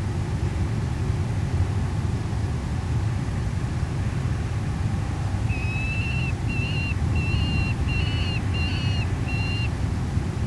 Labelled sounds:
Peregrine Falcon (Falco peregrinus)
- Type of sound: flight call